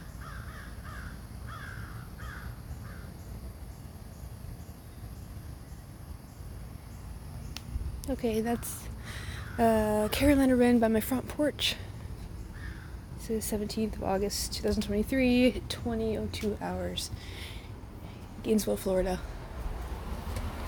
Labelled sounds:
Carolina Wren (Thryothorus ludovicianus)
- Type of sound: call